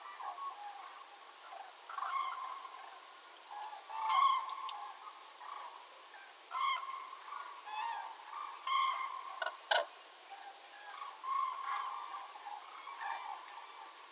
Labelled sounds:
Common Crane (Grus grus)
- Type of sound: flight call